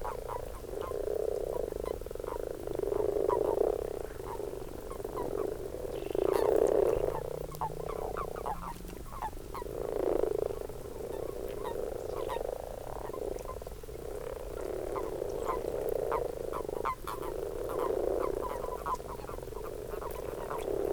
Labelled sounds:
Common Frog (Rana temporaria)
- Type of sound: advertisement call